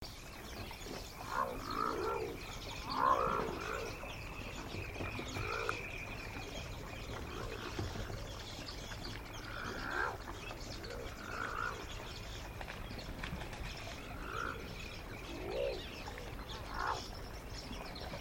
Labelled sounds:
Spice Imperial Pigeon (Ducula myristicivora)
- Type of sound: call
- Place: Meos Mansar, Kabupaten Raja Ampat, Papua Barat, Indonesia
- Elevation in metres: -20
- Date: 2017-09-06 17:00